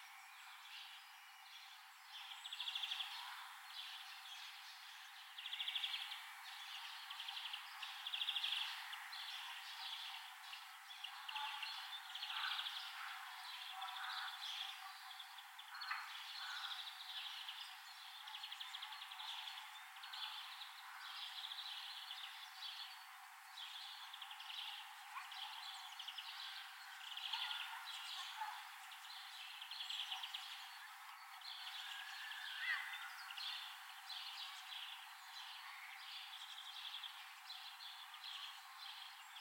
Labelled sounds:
European Greenfinch (Chloris chloris)